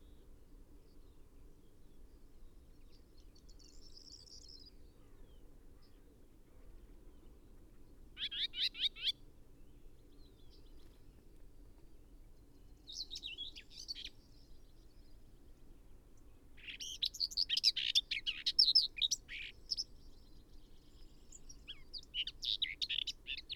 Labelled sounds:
Common Whitethroat (Curruca communis)